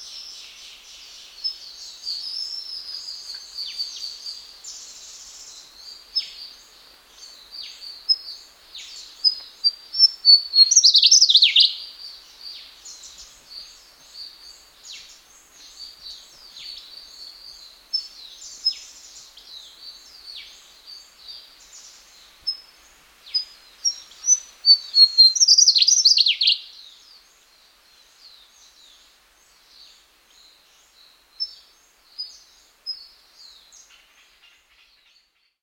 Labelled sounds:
Slaty-bellied Tesia (Tesia olivea)
- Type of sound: song